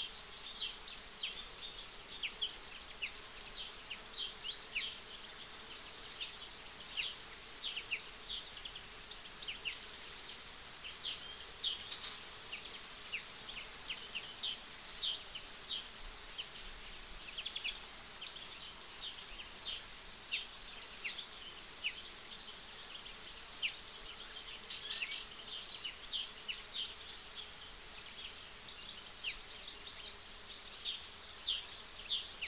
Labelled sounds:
European Greenfinch (Chloris chloris)
- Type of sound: call